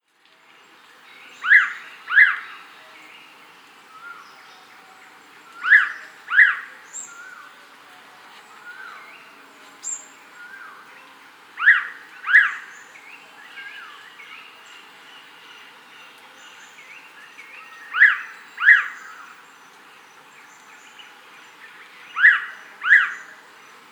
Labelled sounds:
Hooded Pitta (Pitta sordida)
- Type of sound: song
- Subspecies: palawanensis
- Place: Irawan Eco Park, Puerto Princesa, Palawan, MIMAROPA, Philippines
- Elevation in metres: 90
- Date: 2024-03-19 07:47